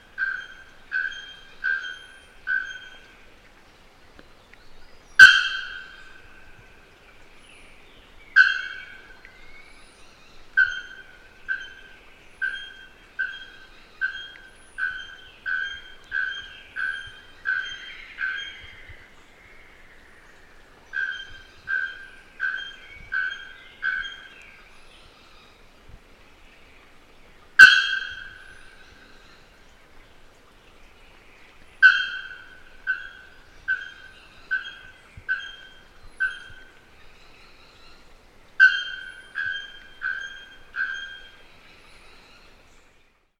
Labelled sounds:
Bare-throated Bellbird (Procnias nudicollis)
- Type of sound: song